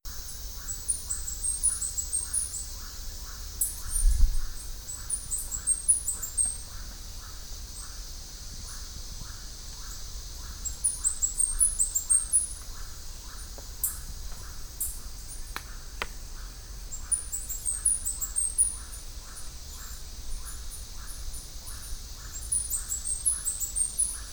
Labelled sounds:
Orange-billed Sparrow (Arremon aurantiirostris)
- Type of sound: call, song
- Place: San Francisco Nature Reserve, Torti, Panama
- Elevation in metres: 320
- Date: 2017-07-05 17:41
- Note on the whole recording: Many songs (e.g., 0:01, 0:04, 0:10, 0:16) and two (electronically joined) chatters (2:05, 2:17) from a group of three foraging Orange-billed Sparrows. Recording was normalized to -3 dB